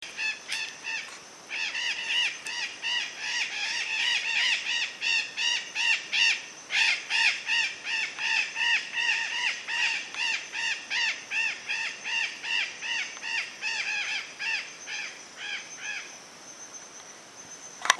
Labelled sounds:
Blue-winged Macaw (Primolius maracana)
- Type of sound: bird in hand, song
- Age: adult
- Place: Boa Nova, Bahia, Brazil
- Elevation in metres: 650
- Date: 2012-07-17 07:30
- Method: field recording, in the hand